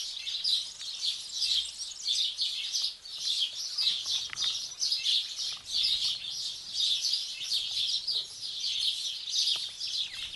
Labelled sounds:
House Sparrow (Passer domesticus)